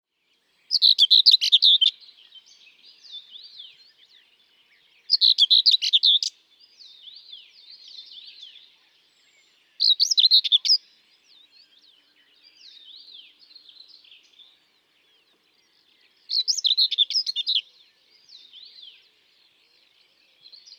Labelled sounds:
Common Whitethroat (Curruca communis)
- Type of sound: song
- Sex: male
- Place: Kråks skjutfält, Karlsborg, Västergötland, Sweden
- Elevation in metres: 100
- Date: 2019-06-15 06:33